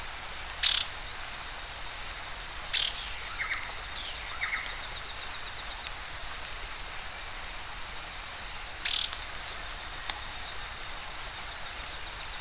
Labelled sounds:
Bahia Spinetail (Synallaxis cinerea)
- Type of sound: call